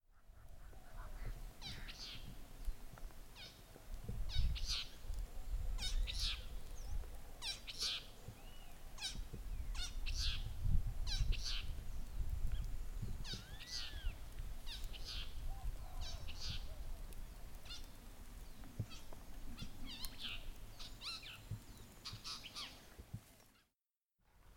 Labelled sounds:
Burmese Shrike (Lanius collurioides)
- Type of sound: song
- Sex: male
- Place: Tmat Boey, Preah Vihear Province, Cambodia
- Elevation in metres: 70
- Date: 2019-12-18 10:00
- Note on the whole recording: Song given from single tall bush in dry rice paddies on edge of dry dipterocarp forest